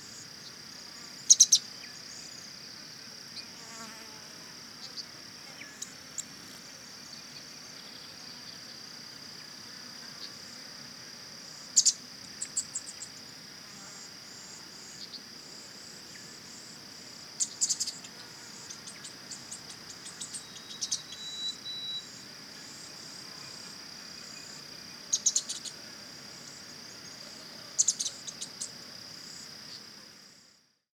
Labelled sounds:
Yellow Thornbill (Acanthiza nana)
- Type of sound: call
- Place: Nombinnie Nature Reserve, New South Wales, Australia
- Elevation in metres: 160
- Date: 2021-10-06 18:30